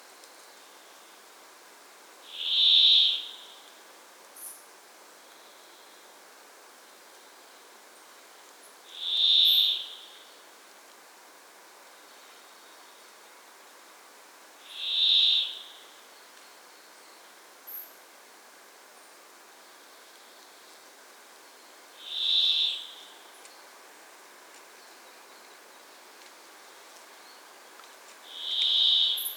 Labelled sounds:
Brambling (Fringilla montifringilla)
- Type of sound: song
- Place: Murino, Slyudyansky District, Irkutskaya oblast', Russian Federation
- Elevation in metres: 460
- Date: 2019-06-19 14:00